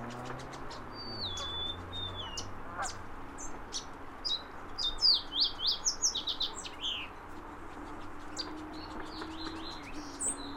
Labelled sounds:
Sooty Fox Sparrow (Passerella unalaschcensis)